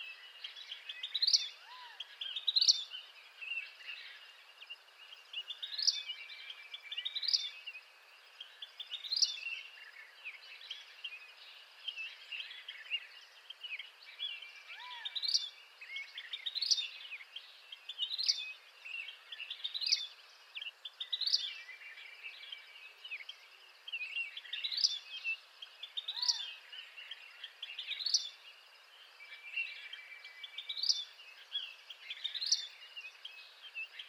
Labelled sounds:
Vermilion Flycatcher (Pyrocephalus obscurus)
- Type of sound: dawn song